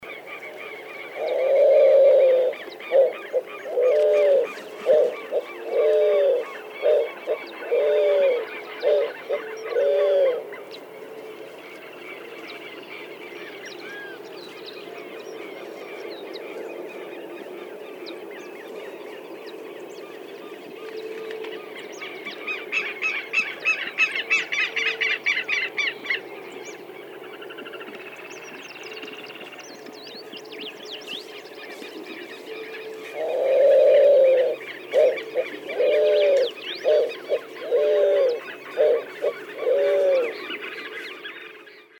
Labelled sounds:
Spot-winged Pigeon (Patagioenas maculosa)
- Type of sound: song
- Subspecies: maculosa
- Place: Barra do Quaraí, Brazil
- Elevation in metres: 50
- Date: 2004-08-27 07:43
- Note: Same bird. After playback of #1